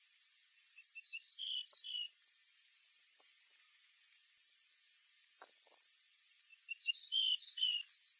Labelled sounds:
Grey-necked Bunting (Emberiza buchanani)
- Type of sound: song
- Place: Enbekshikazakh District, Almaty Province, Kazakhstan
- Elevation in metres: 1300
- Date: 2019-05-27 08:25